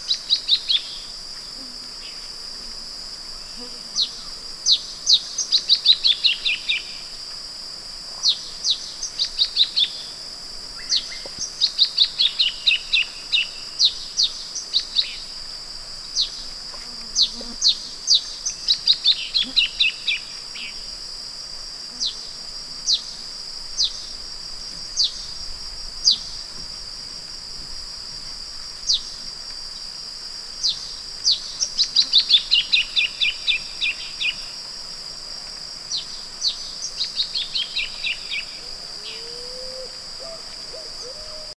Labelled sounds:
Southern Yellowthroat (Geothlypis velata)
- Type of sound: canto